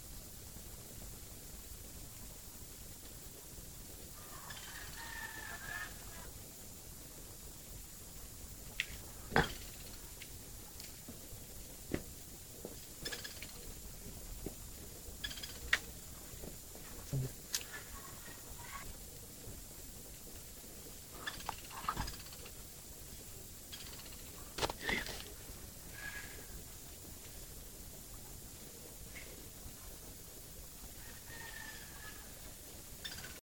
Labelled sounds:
White-naped Woodpecker (Chrysocolaptes festivus)
- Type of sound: song